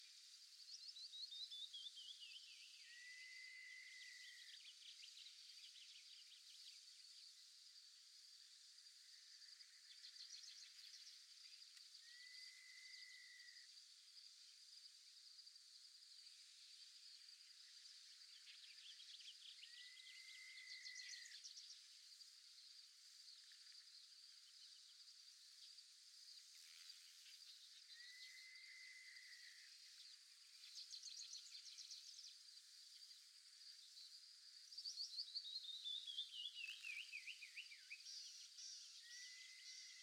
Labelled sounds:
Montezuma Quail (Cyrtonyx montezumae)
- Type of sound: call
- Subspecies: mearnsi
- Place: Green Valley, Pima County, Arizona, United States
- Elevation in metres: 1400
- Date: 2019-08-03 08:16